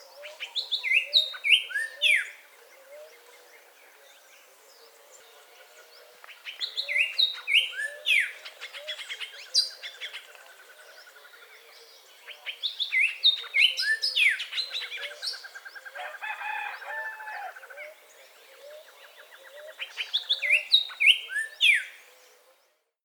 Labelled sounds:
Olivaceous Saltator (Saltator olivascens)
- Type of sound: song
- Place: Mana Dulce, Cundinamarca, Colombia
- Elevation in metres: 380
- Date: 2020-06-10 09:00